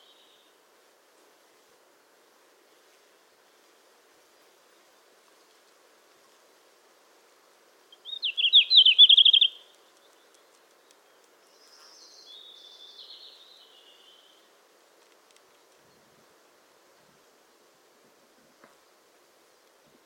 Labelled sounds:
Red-flanked Bluetail (Tarsiger cyanurus)
- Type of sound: song